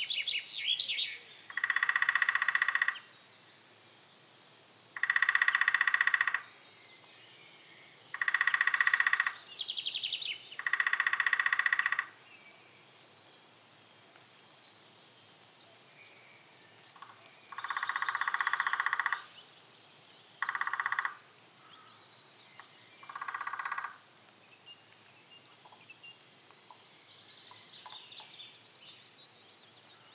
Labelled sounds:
Lesser Spotted Woodpecker (Dryobates minor)
- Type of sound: drumming